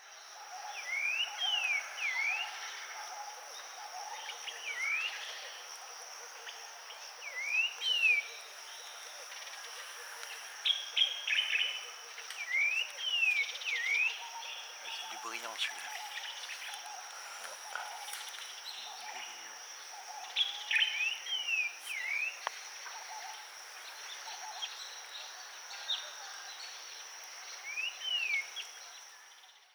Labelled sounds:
Western Square-tailed Drongo (Dicrurus occidentalis)
- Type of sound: call, song
- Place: Tionck Essil, Bignona, Casamance, Senegal
- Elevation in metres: 20
- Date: 2019-01-18 08:30